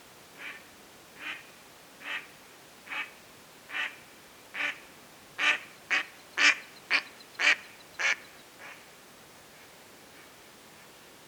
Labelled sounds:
Mallard (Anas platyrhynchos)
- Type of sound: nocturnal flight call
- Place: Tombeek Kerkstraat (near Overijse), Vlaams-Brabant, Vlaanderen, Belgium
- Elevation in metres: 50
- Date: 2021-03-07 22:15